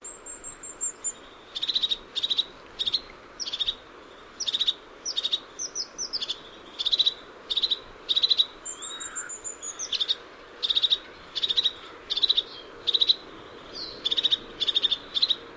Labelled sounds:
European Crested Tit (Lophophanes cristatus)
- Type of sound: alarm call
- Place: Hämeenlahti, Jyväskylä, Central Finland, Finland
- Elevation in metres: 80
- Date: 2015-05-24 07:00